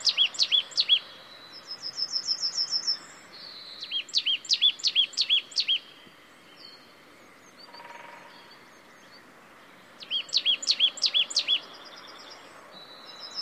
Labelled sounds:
Marsh Tit (Poecile palustris)
- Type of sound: song